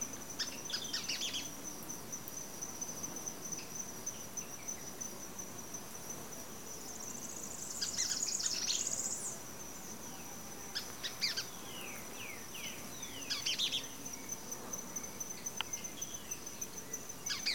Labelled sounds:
Mouse-colored Tyrannulet (Phaeomyias murina)
- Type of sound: song